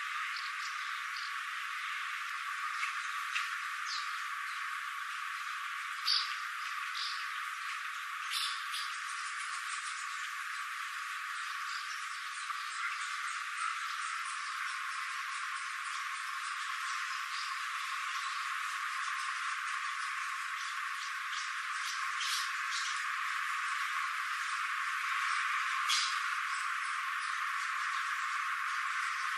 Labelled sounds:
Common House Martin (Delichon urbicum)